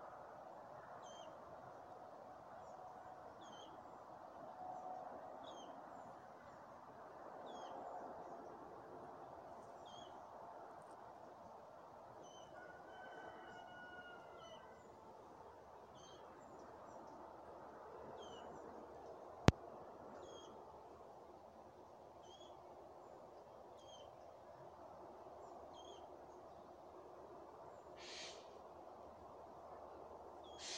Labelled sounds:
Wood Warbler (Phylloscopus sibilatrix)
- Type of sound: call